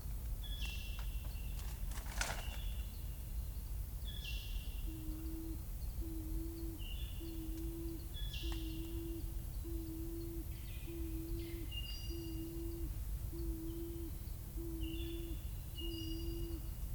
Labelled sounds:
Common Bronzewing (Phaps chalcoptera)
- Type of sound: call, dawn song
- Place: Horsnell Gully, Adelaide Hills Council, South Australia, Australia
- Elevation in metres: 280
- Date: 2023-02-26 05:06
- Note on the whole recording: Raw recording, unmodified. (Note how initial call seems to be interrupted by distant noisy vehicle acceleration, immediately after which Bronzewing makes interesting two-note 'remark', before resuming its call sequence. (I assume this is a Common Bronzewing, although calls have somewhat different tonal contour to most typical, familiar Bronzewing calls, and briefer interval between them.) Excerpt from a fairly lengthy sequence